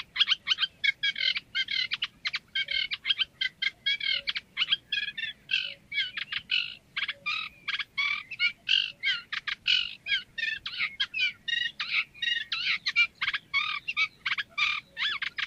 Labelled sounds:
Eurasian Reed Warbler (Acrocephalus scirpaceus)
- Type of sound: song